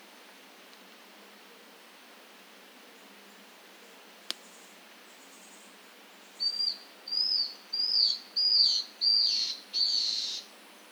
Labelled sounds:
Scaled Antbird (Drymophila squamata)